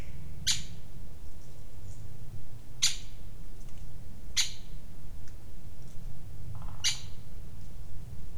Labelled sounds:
Great Spotted Woodpecker (Dendrocopos major)
- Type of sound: call, drumming
- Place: Fénis, Aosta Valley, Italy
- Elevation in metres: 1700
- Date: 2024-03-07 06:46
- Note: Contact call of an individual, with another drumming in the background